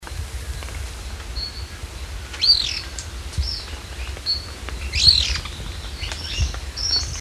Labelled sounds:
Jelski's Chat-Tyrant (Silvicultrix jelskii)
- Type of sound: call, chase call
- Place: Loja: Bosque de Hanne, 2 km WSW Utuana, Ecuador
- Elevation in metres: 2500
- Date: 2003-02-14 09:00